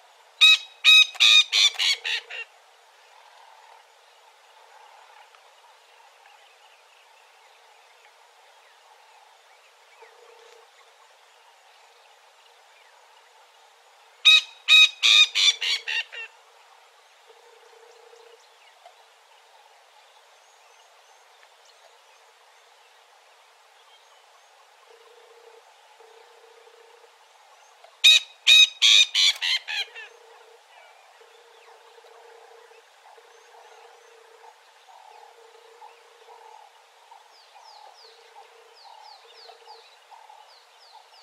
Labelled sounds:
Coqui Francolin (Campocolinus coqui)
- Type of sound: song